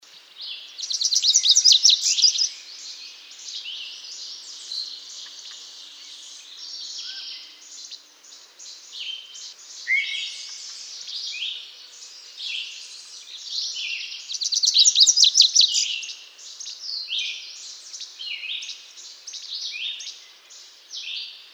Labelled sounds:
Lazuli Bunting (Passerina amoena)
- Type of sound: song
- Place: Winifred, Fergus County, Montana, United States
- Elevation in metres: 700
- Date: 2014-06-05 08:26
- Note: singing in low stature successional riparian